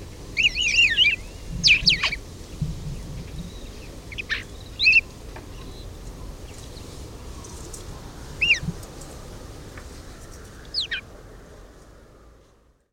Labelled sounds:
Common Starling (Sturnus vulgaris)
- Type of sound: song